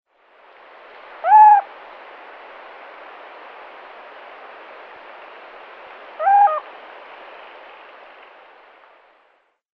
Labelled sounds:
Chucao Tapaculo (Scelorchilus rubecula)
- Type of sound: song
- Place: PN Lanin, Termas de Epulafquen, Neuquen, Argentina
- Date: 2002-01-24